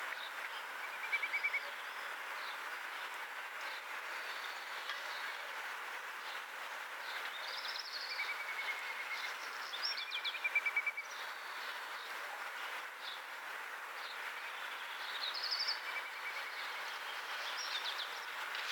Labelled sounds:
Eurasian Whimbrel (Numenius phaeopus)
- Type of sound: flight call, nocturnal flight call
- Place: Plaça Vila VNG - Catalunya, Spain
- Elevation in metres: 20
- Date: 2022-04-14 07:10